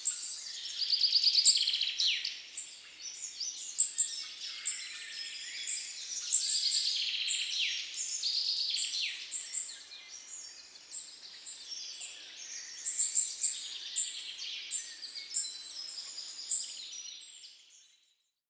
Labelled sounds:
Hawfinch (Coccothraustes coccothraustes)
- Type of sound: call